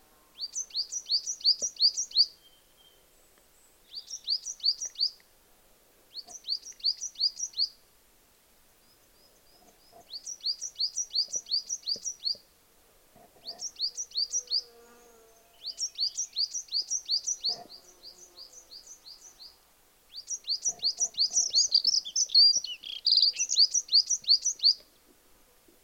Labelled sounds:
Coal Tit (Periparus ater)
- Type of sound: call
- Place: Os Ancares (near Liñares), Lugo, Galicia, Spain
- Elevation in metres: 1300
- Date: 2023-04-04 09:00